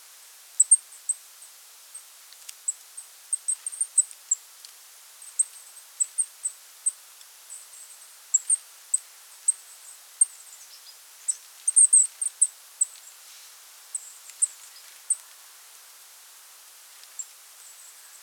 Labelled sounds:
Golden-crowned Kinglet (Regulus satrapa)
- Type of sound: call